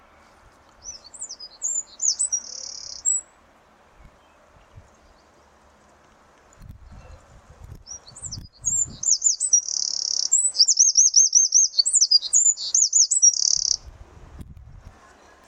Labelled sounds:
Eurasian Wren (Troglodytes troglodytes)
- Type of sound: song
- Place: Rua Monte de Castro, São vicente, Braga, Portugal
- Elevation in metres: 190
- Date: 2024-04-11 11:06